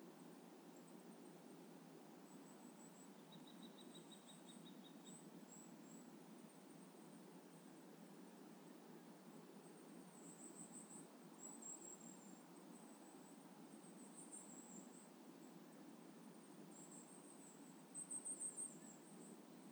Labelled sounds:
Goldcrest (Regulus regulus)
- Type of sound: call